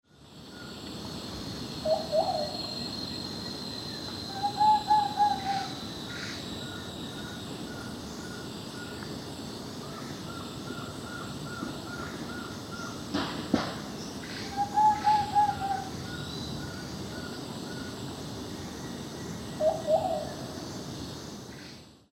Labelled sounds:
Plumbeous Pigeon (Patagioenas plumbea)
- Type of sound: song
- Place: Morona-Santiago: e-slope Cord. de Cutucú: Uuntsuants, Ecuador
- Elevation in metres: 650
- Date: 2002-01-20 10:35